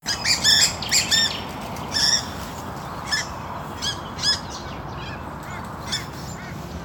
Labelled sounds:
Australasian Swamphen (Porphyrio melanotus)
- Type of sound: call
- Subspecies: melanotus
- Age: juvenile
- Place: Nudgee Beach, Brisbane City, Queensland, Australia
- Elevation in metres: 0
- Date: 2020-06-16 07:34
- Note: subadult (with adult pair) calling